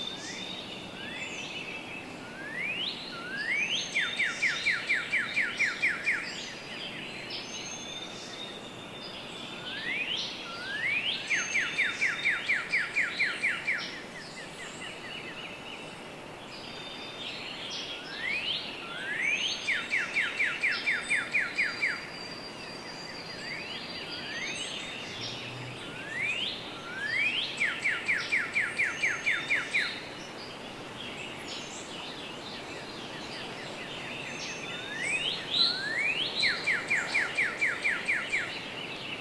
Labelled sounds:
Northern Cardinal (Cardinalis cardinalis)
- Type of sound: song
- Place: Hendrix Habitat - Fairview, Williamson County, Tennessee, United States
- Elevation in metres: 260
- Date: 2019-04-14 06:30